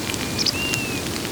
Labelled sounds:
White Wagtail (Motacilla alba)
- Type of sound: flight call
- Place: Eastern Region, Iceland
- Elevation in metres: 440
- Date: 2018-08-02 09:00